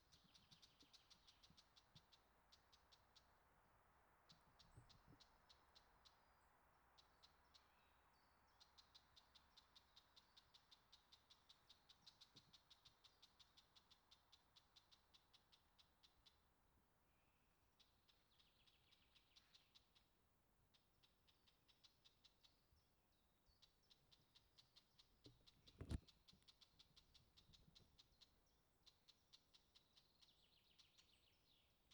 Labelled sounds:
Red-backed Shrike (Lanius collurio)
- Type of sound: alarm call
- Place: Gmina Rydzyna, leszczyński, Wielkopolskie, Poland
- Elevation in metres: 110
- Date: 2020-07-13 18:30